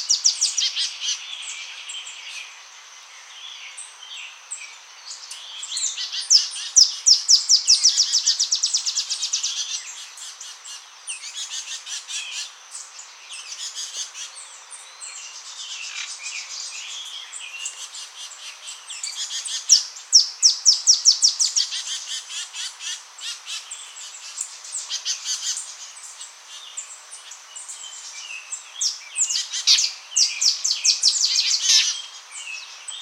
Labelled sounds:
Black-crested Titmouse (Baeolophus atricristatus)